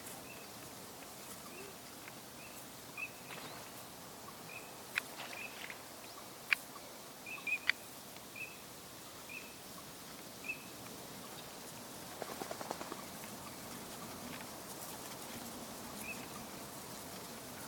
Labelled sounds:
Bluethroat (Luscinia svecica)
- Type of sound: call